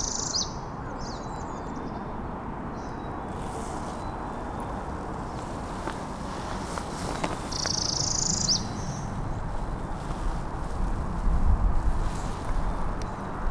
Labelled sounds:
Northern Parula (Setophaga americana)
- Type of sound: song